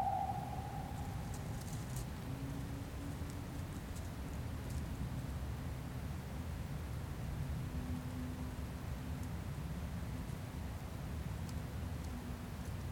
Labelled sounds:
Tawny Owl (Strix aluco)
- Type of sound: song